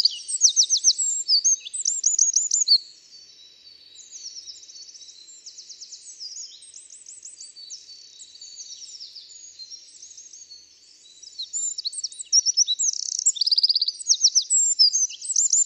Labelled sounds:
Eurasian Wren (Troglodytes troglodytes)
- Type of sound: song